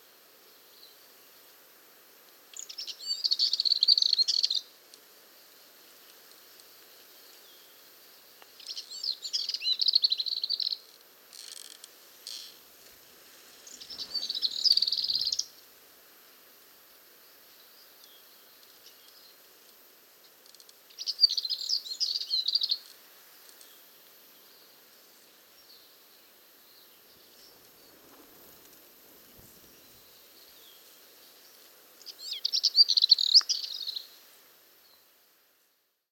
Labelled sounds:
Marmora's Warbler (Curruca sarda)
- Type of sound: song